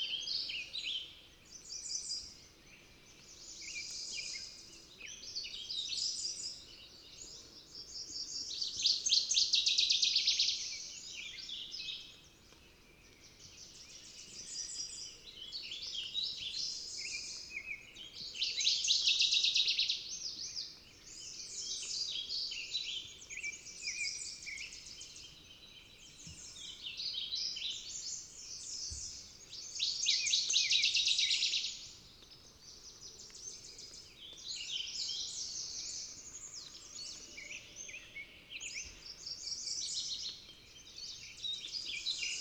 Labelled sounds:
Northern Waterthrush (Parkesia noveboracensis)
- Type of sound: song